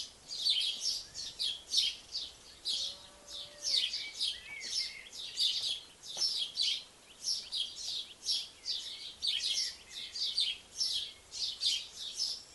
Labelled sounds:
House Sparrow (Passer domesticus)